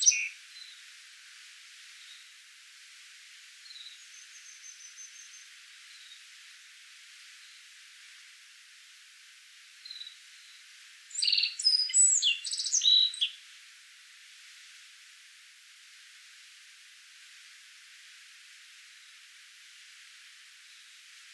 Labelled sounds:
Black-faced Bunting (Emberiza spodocephala)
- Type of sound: song